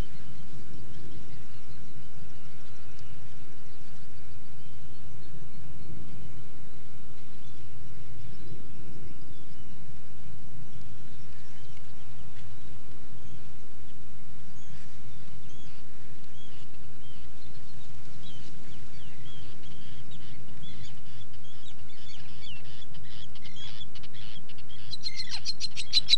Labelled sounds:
Arctic Tern (Sterna paradisaea)
- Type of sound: flight call